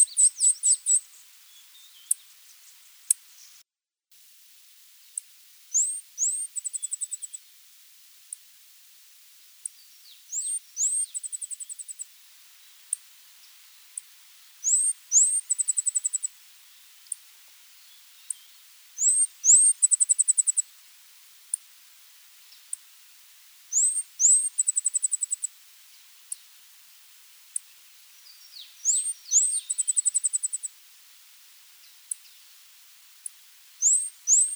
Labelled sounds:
Sao Francisco Sparrow (Arremon franciscanus)
- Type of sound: song